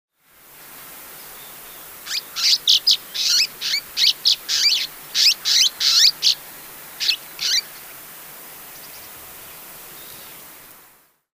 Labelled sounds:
Violet-green Swallow (Tachycineta thalassina)
- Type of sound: call
- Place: Kitchen Creek Rd (north section) Cleveland National Forest, San Diego Co, California, United States
- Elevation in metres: 1600
- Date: 2020-06-10 07:10
- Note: calls from male/female pair perched together (not sure which called)